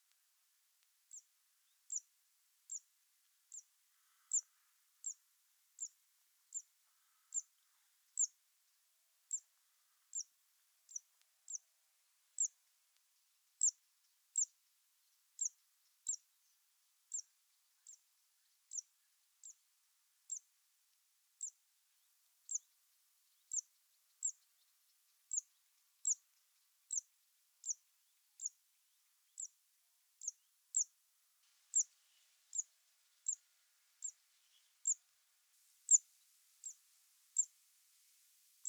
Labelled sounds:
Zitting Cisticola (Cisticola juncidis)
- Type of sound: song
- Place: Groesbeek, Groesbeek, Gelderland, Netherlands
- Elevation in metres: 20
- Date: 2016-08-31 10:59